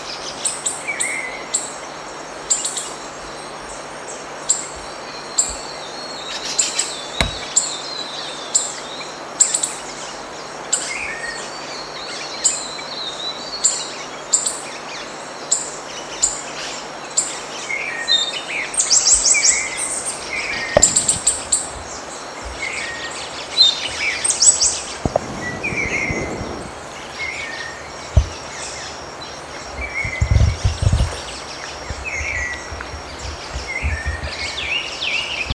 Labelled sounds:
Blue-headed Fantail (Rhipidura cyaniceps)
- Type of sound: call